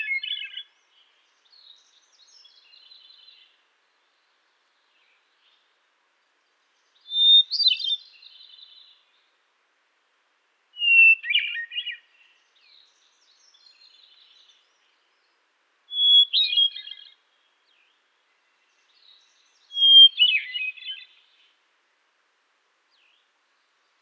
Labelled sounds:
Hermit Thrush (Catharus guttatus)
- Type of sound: song